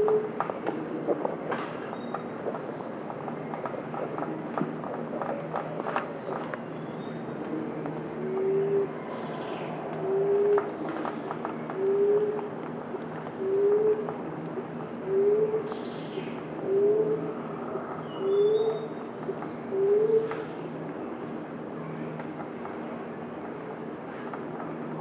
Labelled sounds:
Common Emerald Dove (Chalcophaps indica)
- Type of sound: song